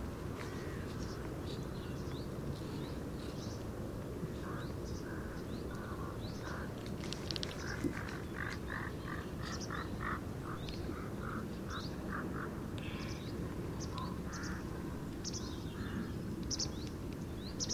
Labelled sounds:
Carrion Crow (Corvus corone)
- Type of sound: call